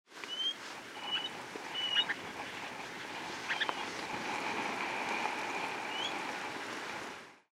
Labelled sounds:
Magellanic Oystercatcher (Haematopus leucopodus)
- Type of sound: call
- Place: Laguna Verde, Porvenir, XII Región, Chile
- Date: 2018-12-11 13:30